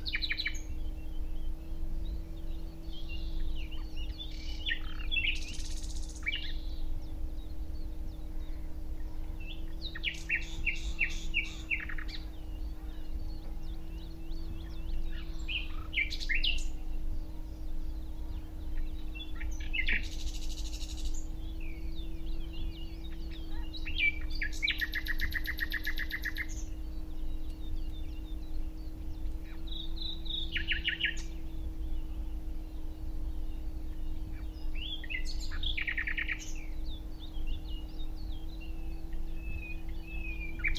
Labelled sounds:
Common Nightingale (Luscinia megarhynchos)
- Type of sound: song